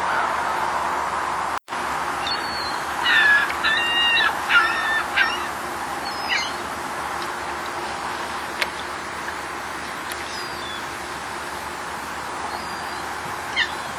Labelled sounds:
Ring-billed Gull (Larus delawarensis)
- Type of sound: call